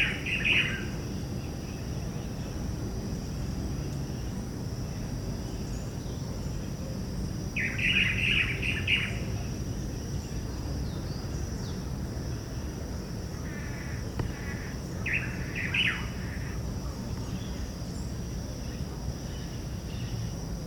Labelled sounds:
Blue Manakin (Chiroxiphia caudata)